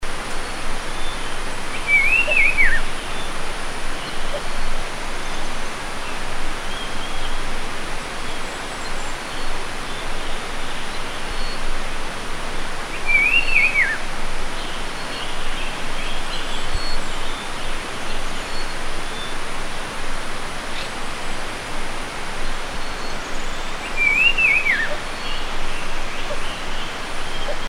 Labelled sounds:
Sikkim Wedge-billed Babbler (Stachyris humei)
- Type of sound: song
- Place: Eaglenest Wildlife Sanctuary, Arunachal Pradesh, India
- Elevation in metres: 1300
- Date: 2011-04-21 14:00
- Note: This is Sikkim Wedge-billed Wren-Babbler